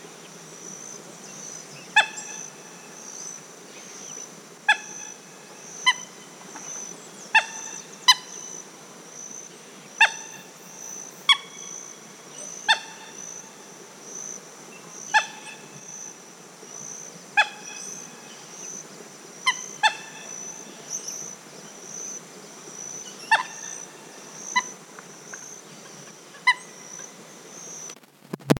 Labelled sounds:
Common Gallinule (Gallinula galeata)
- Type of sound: call